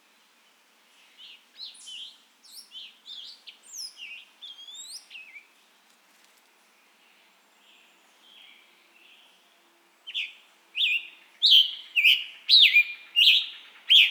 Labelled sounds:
Scarlet Tanager (Piranga olivacea)